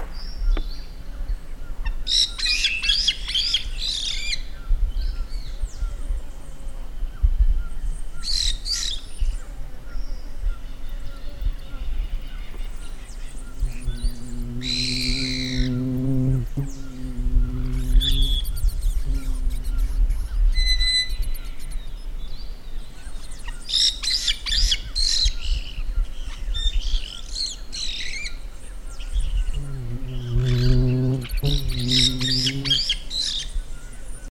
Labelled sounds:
White-bellied Parrot (Pionites leucogaster)
- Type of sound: call